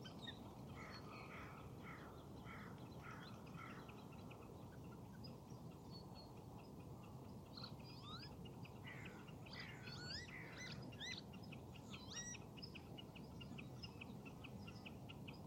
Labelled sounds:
Common Snipe (Gallinago gallinago)
- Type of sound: call